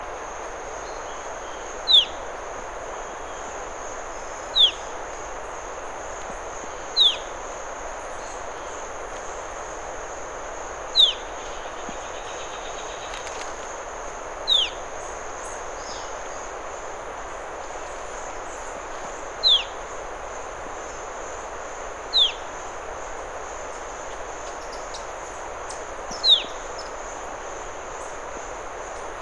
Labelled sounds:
Golden-faced Tyrannulet (Zimmerius chrysops)
- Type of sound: call
- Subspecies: chrysops
- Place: Rio Negro/Rio Frio area, Tachira 400 -, Venezuela
- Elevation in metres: 500
- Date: 1996-12-26 15:00